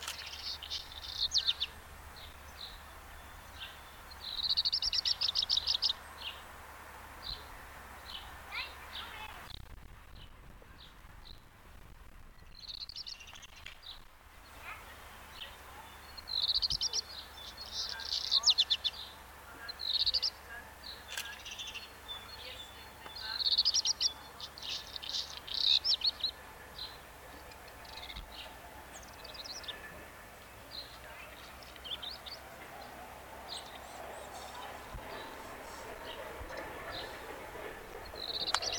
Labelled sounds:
Common Redstart (Phoenicurus phoenicurus)